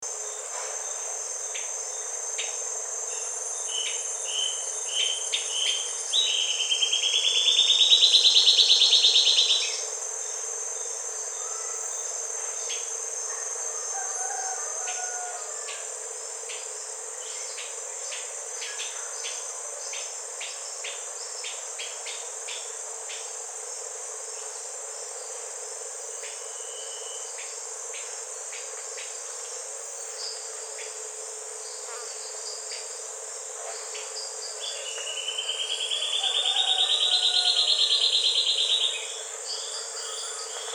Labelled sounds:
Silvered Antbird (Sclateria naevia)
- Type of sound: song
- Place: Carauari, State of Amazonas, Brazil
- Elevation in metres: 100
- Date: 2014-12-02 08:30